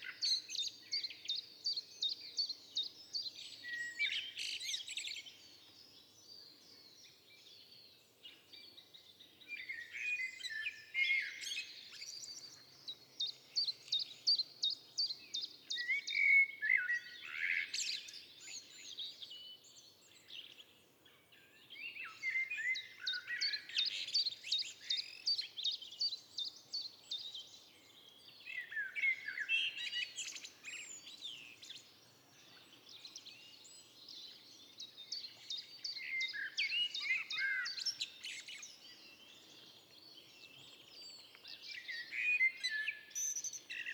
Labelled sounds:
Common Blackbird (Turdus merula)
- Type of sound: song